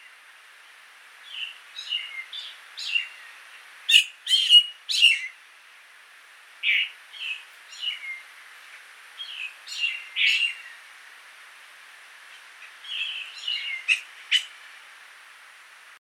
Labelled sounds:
Square-tailed Bulbul (Hypsipetes ganeesa)
- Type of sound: call